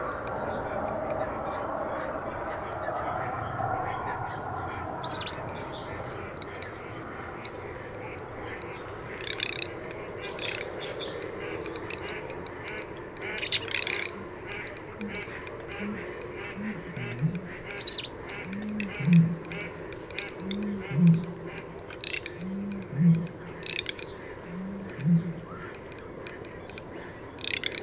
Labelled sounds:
Garganey (Spatula querquedula)
- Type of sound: song